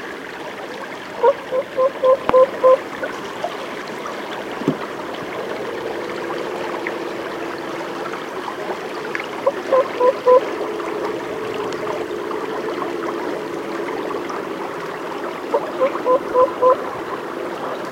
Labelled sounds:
Whooper Swan (Cygnus cygnus)
- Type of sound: call